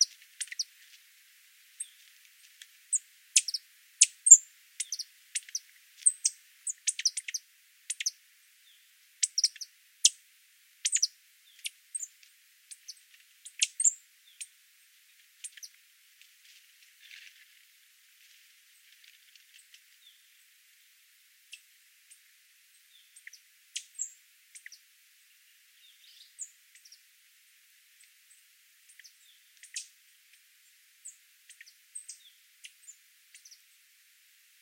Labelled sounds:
Golden-crowned Tanager (Iridosornis rufivertex)
- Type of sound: call